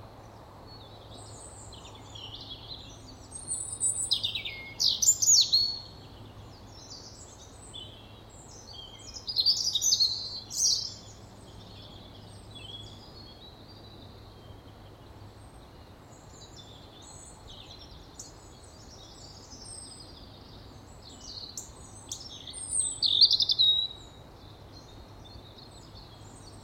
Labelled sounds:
European Robin (Erithacus rubecula)
- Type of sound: song